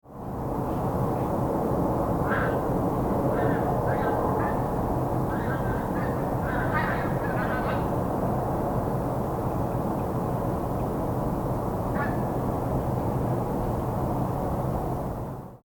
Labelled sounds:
Taiga Bean Goose (Anser fabalis)
- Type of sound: nocturnal flight call
- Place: Helsinki, Helsinki, Uusimaa, Finland
- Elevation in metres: 40
- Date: 2020-03-19 20:36
- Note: Anser fabalis/serrirostris